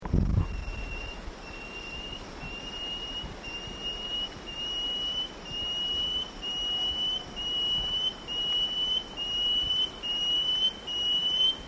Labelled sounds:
Banded Antbird (Dichrozona cincta)
- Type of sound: song
- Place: Tuichi-Hondo, 30 km se of Chalalan; Madidi NP, La Paz, Bolivia
- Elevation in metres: 350
- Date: 2001-02-23 13:35